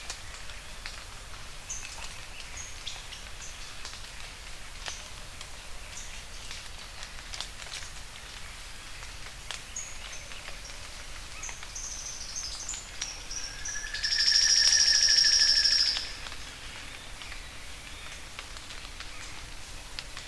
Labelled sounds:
Sharp-billed Treehunter (Heliobletus contaminatus)
- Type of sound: song